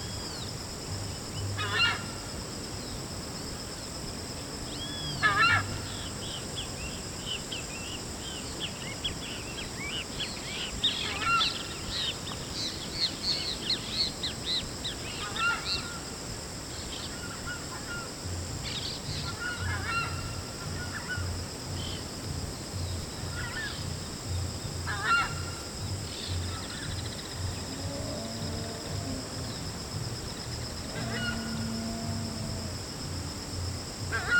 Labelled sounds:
Southern Screamer (Chauna torquata)
- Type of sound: song